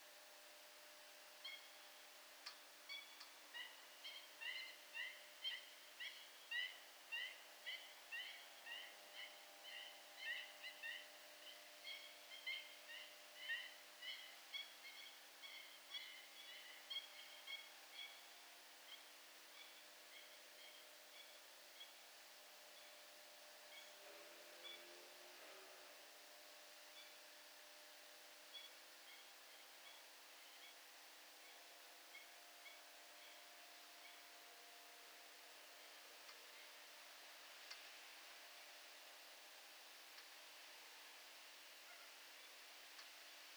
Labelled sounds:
Black-winged Stilt (Himantopus himantopus)
- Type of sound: nocturnal flight call